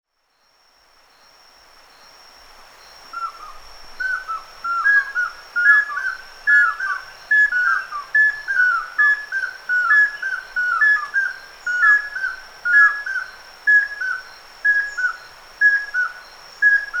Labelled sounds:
Chestnut-headed Crake (Rufirallus castaneiceps)
- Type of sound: song
- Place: Orito, Putumayo, Colombia
- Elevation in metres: 900
- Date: 2016-07-29 18:00
- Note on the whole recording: This recording is from the same birds as XC332737. Ottavio Janni's idea in the field was that these birds could be Chestnut-headed Crake (Anurolimnas castaneiceps), but after playback with this species we had no response; shortly after we tried playback with Odontophorus speciosus and obtained the strong response reproduced here. Any comment on ID very welcome!